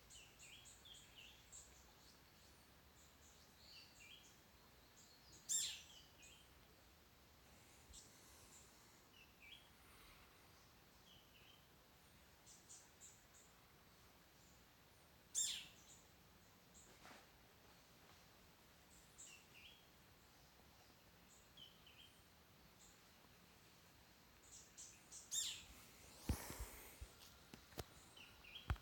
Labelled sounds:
Black-throated Grosbeak (Saltator fuliginosus)
- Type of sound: call